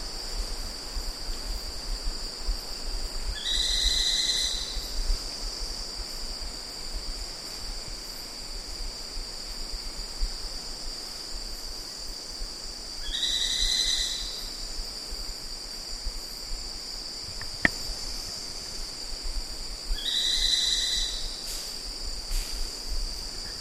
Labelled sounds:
Spangled Drongo (Dicrurus bracteatus)
- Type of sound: call
- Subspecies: morotensis
- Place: East Morotai, Morotai Island, North Maluku, Indonesia
- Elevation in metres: 600
- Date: 2014-07-01 14:22
- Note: Call. In primary forest